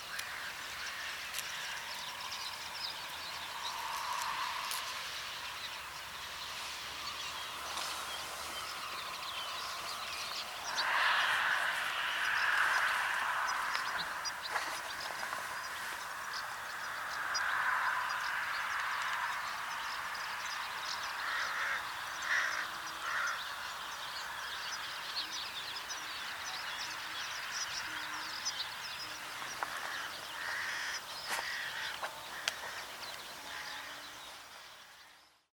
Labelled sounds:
Common Linnet (Linaria cannabina)
- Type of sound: call